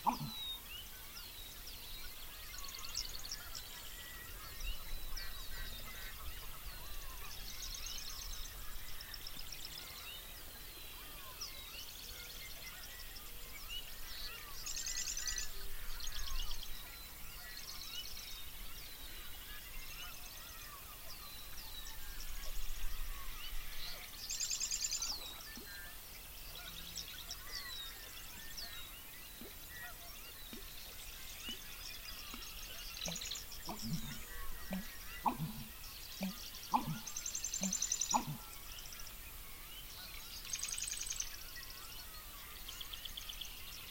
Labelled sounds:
American Bittern (Botaurus lentiginosus)
- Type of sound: pump-er-lunk